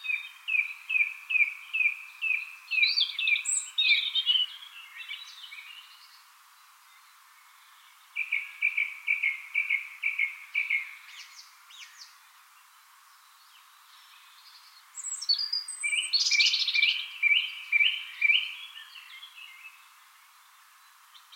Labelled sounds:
Song Thrush (Turdus philomelos)
- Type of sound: song